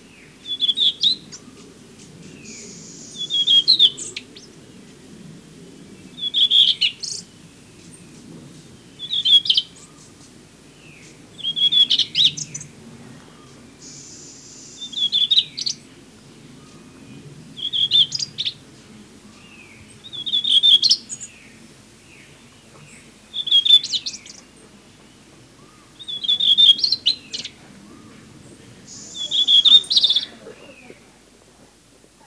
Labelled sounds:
Glossy-black Thrush (Turdus serranus)
- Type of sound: song